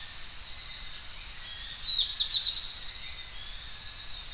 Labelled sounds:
Coopmans's Tyrannulet (Zimmerius minimus)
- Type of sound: song
- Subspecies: cumanensis
- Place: Cerro Humo, Sucre, Venezuela
- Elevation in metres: 600
- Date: 2003-07-30 08:30
- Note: ID certainty 100%. (Archiv. tape 173 side B track 48 seq. B)